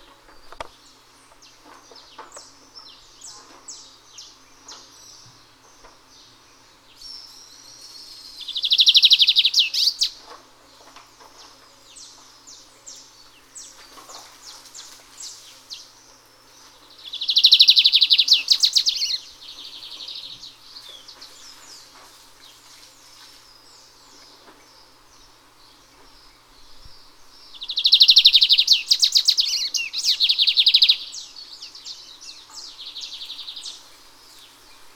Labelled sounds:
Lined Seedeater (Sporophila lineola)
- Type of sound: song